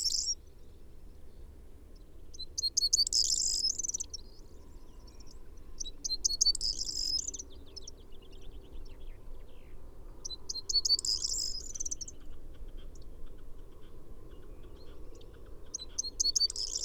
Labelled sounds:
Corn Bunting (Emberiza calandra)
- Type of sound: song
- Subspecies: calandra
- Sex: male
- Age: adult
- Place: Ryedale District (near West Lutton), North Yorkshire, England, United Kingdom
- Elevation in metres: 90
- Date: 2022-04-11 08:15